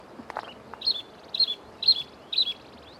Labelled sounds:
Long-billed Crombec (Sylvietta rufescens)
- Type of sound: song
- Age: adult
- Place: Aberdeen Plain, Western District, Eastern Cape, South Africa
- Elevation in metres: 460
- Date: 2020-02-08 06:30
- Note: Very short snippet of a single note call from the Long-billed Crombec recorded in the early morning in the southern Karoo in mid summer